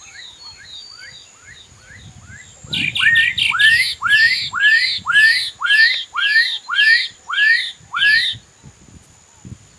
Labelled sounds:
Black-capped Donacobius (Donacobius atricapilla)
- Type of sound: song
- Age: adult
- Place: Taquaral de Goiás, Taquaral de Goiás, Goiás, Brazil
- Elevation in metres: 750
- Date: 2022-01-27 11:11